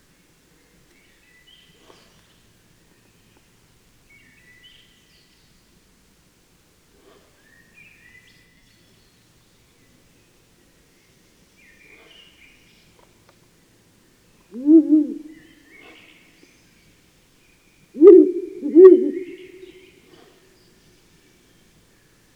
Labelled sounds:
Ural Owl (Strix uralensis)
- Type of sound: song